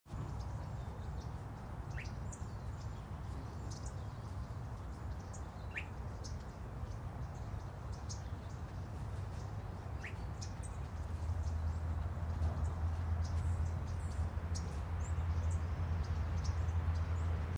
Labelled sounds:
Brown-crested Flycatcher (Myiarchus tyrannulus)
- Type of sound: call
- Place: South Coast Botanic Garden, Los Angeles County, California, United States
- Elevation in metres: 130
- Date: 2023-02-04 07:38